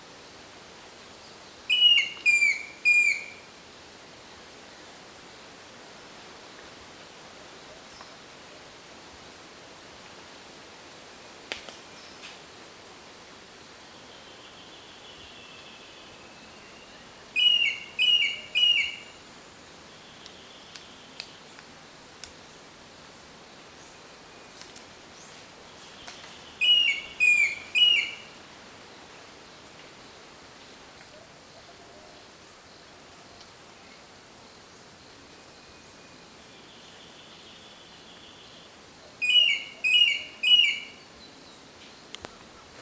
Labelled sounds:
Yellow-browed Woodpecker (Piculus aurulentus)
- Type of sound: song
- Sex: male, uncertain
- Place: Santo André, Santo André, State of São Paulo, Brazil
- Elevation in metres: 900
- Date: 2022-09-23 10:00